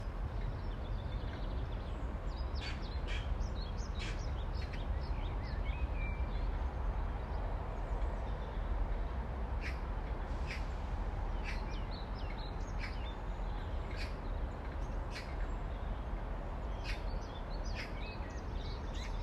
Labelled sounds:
European Pied Flycatcher (Ficedula hypoleuca)
- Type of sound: song
- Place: Cherwell (near Banbury), Oxfordshire, England, United Kingdom
- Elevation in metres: 100
- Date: 2018-06-01 08:30